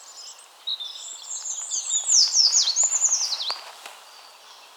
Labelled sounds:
Eurasian Treecreeper (Certhia familiaris)
- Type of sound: song
- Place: Les Rousses, Jura, Bourgogne Franche-Comté, France
- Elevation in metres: 1300
- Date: 2018-06-27 06:30